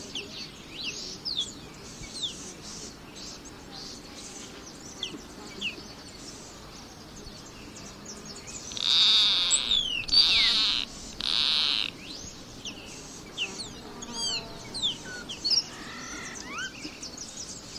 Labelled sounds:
White-tipped Plantcutter (Phytotoma rutila)
- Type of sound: song